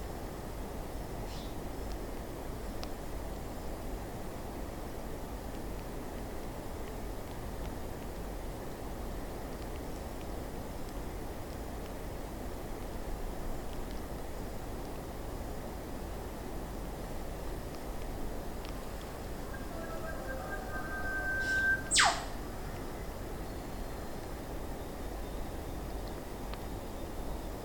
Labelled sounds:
Eastern Whipbird (Psophodes olivaceus)